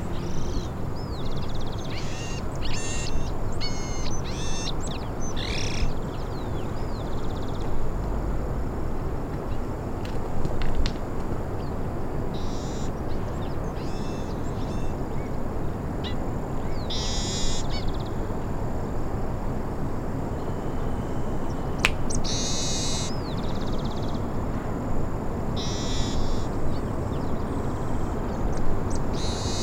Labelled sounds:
Red-breasted Blackbird (Leistes militaris)